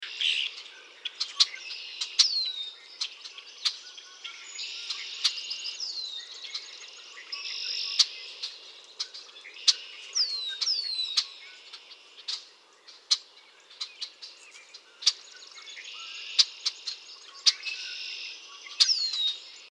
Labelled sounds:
Red-winged Blackbird (Agelaius phoeniceus)
- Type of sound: alarm call, song
- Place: L'Assomption (near Saint-Sulpice), Lanaudière, Québec, Canada
- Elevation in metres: 10
- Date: 1995-05-15 07:30
- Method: in the hand
- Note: je cherche le nom de l'espèce qui fait des sifflements glissando en arrière plans, et des petits sons d'alarme tch tch tch I know the sound of Agelaius phoeniceus, but I teach the name of the bird whistling with glissando and producing little noises as tch tch tch thanks for your help